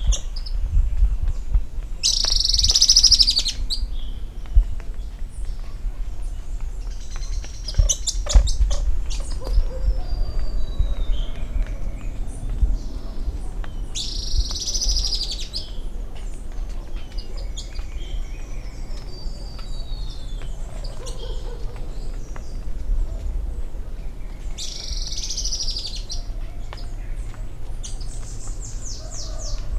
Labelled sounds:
Southern Bristle Tyrant (Pogonotriccus eximius)